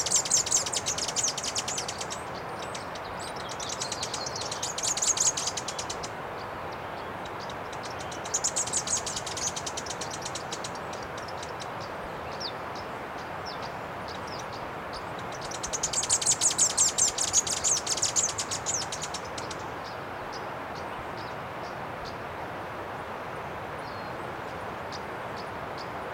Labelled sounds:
Piura Hemispingus (Sphenopsis piurae)
- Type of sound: song